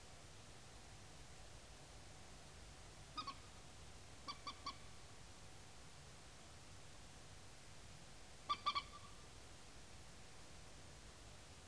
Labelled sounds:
Common Moorhen (Gallinula chloropus)
- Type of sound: call, flight call, nocturnal flight call
- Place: Arrondissement de la Rochelle (near Saint-Xandre), Charente-Maritime, Nouvelle-Aquitaine, France
- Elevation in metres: 20
- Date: 2024-02-05 03:17